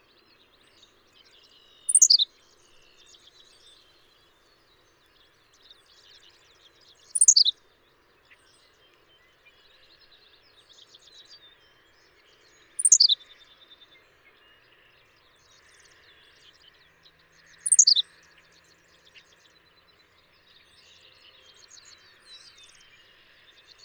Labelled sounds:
Henslow's Sparrow (Centronyx henslowii)
- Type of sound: song